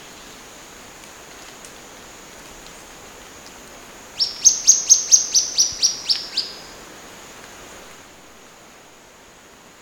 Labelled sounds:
Plain Xenops (Xenops minutus)
- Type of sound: song
- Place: Iwokrama River Lodge, Guyana
- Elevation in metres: 70
- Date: 2016-06-22 09:30